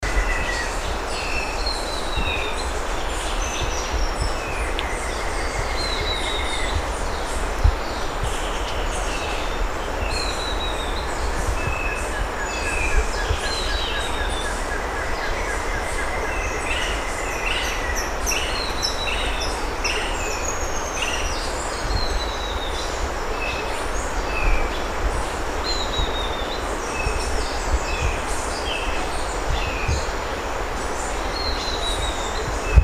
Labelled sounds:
Yellow-bellied Tyrannulet (Ornithion semiflavum)
- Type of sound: song
- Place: Bosque del Rio Tigre, Costa Rica
- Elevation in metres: 130
- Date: 2013-12-27 09:00
- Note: Unfiltered to preserve aspect of song. In humid forest on steep slope. Many other birds sounds but the best recording I could get of this species